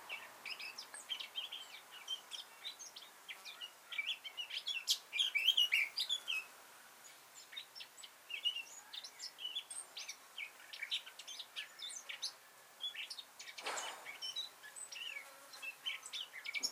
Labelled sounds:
Eurasian Blackcap (Sylvia atricapilla)
- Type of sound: song